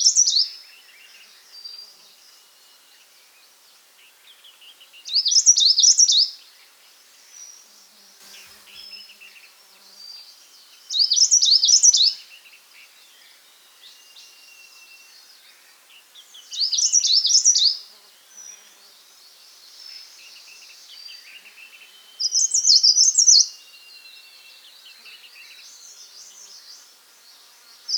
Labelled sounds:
Davison's Leaf Warbler (Phylloscopus intensior)
- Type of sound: song